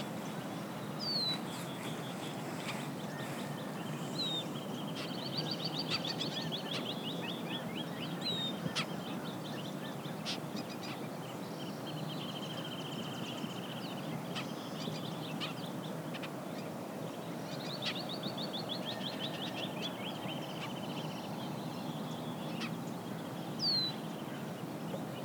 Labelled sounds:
Bullock's Oriole (Icterus bullockii)